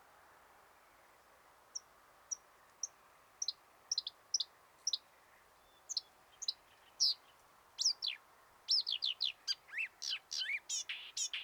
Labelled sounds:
Marsh Warbler (Acrocephalus palustris)
- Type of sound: song